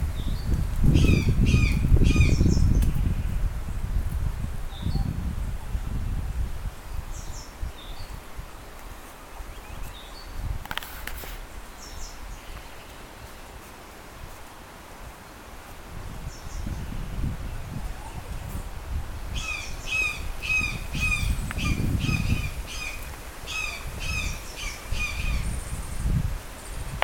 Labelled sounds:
Brown Jay (Psilorhinus morio)
- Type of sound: call
- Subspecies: cyanogenys
- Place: Hotel Quelitiales Cartago, Costa Rica
- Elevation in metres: 1250
- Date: 2020-03-10 09:00